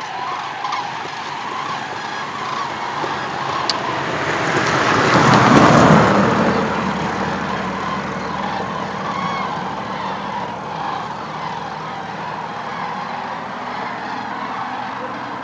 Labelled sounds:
Common Crane (Grus grus)
- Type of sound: flight call